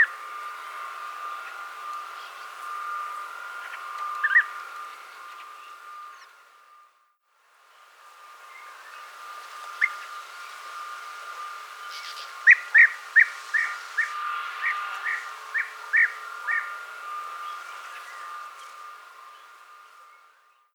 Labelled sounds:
European Bee-eater (Merops apiaster)
- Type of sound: call